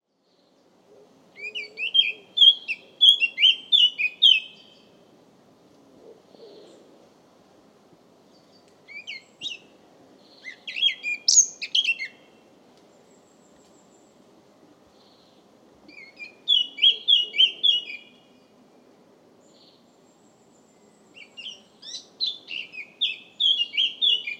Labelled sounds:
Eurasian Blackcap (Sylvia atricapilla)
- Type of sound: song
- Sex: male
- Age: adult
- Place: Punta dos Espiños, Carreirón, Arousa, Galicia, Spain
- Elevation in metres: 0
- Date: 2023-07-23 09:00
- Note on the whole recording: SNR 58 dB (ISO/ITU) Male repeating the same leiern